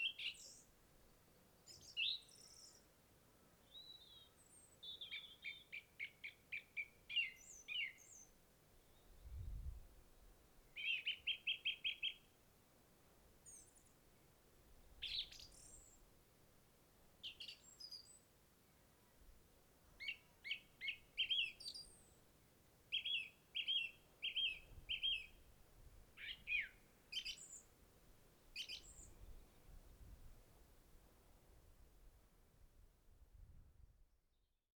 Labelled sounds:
Song Thrush (Turdus philomelos)